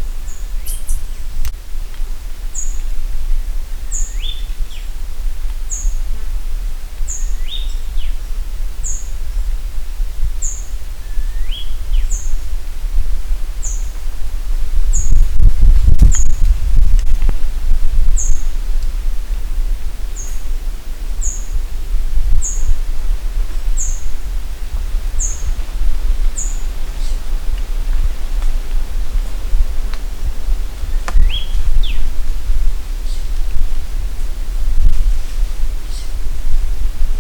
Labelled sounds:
Pale-bellied Mourner (Rhytipterna immunda)
- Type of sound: song